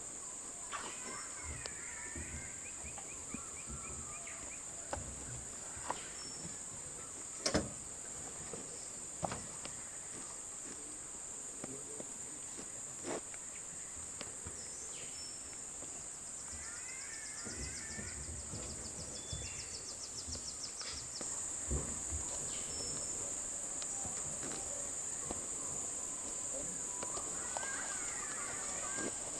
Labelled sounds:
Black-eared Catbird (Ailuroedus melanotis)
- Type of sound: call
- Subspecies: melanotis
- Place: Lake Murray, Middle Fly, Western Province, Papua New Guinea
- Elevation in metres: 40
- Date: 2017-09-25 07:00
- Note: Black-eared Catbird from a boat along a tie-channel near the Lodge, part of the 6-way split of Spotted Catbird which is now a Queensland endemic, this taxon here being Black-eared Catbird. Always really hard to see, far harder than Spotted Catbirds. The recording is single channel only but better than nothing